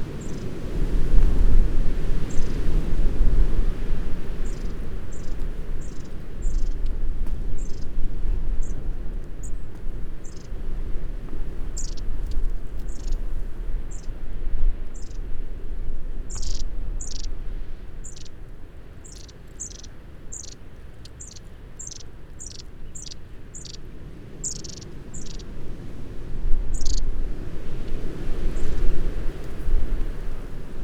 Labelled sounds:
Long-tailed Tit (Aegithalos caudatus)
- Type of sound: call